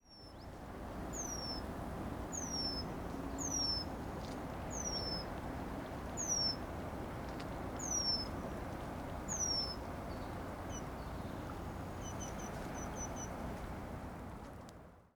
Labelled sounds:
Eurasian Penduline Tit (Remiz pendulinus)
- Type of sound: call
- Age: adult
- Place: Martinsicuro, Province of Teramo, Abruzzo, Italy
- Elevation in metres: 0
- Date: 2023-10-27 09:30
- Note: Calling from the reed bed on the river bank